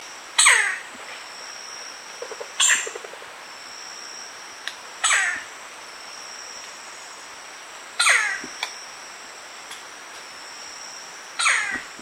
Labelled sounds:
Red-necked Woodpecker (Campephilus rubricollis)
- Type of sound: call
- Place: Kourou, Roche-Corail, French Guiana
- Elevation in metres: 60
- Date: 2018-06-19 11:00